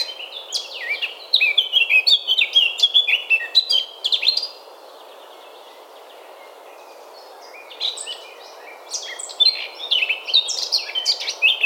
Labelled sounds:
Eurasian Blackcap (Sylvia atricapilla)
- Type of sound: song